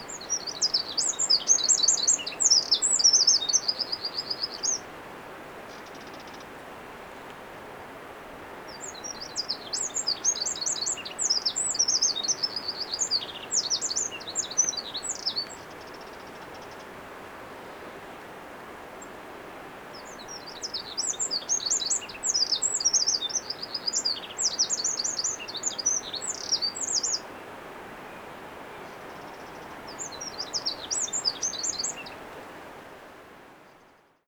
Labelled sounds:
Eurasian Wren (Troglodytes troglodytes)
- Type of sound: song